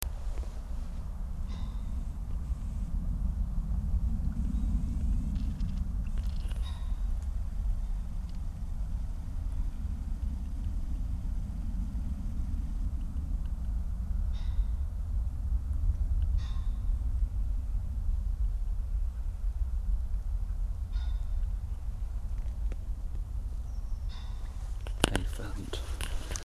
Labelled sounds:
Common Pheasant (Phasianus colchicus)
- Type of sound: call
- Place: Chazey Woods, United Kingdom
- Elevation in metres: 50
- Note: Checking recording equipment works before trip to record more interesting birds in Colombia